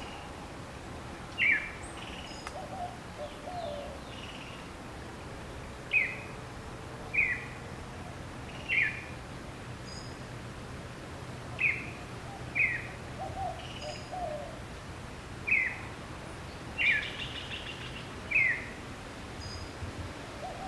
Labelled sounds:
Red-legged Thrush (Turdus plumbeus)
- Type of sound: song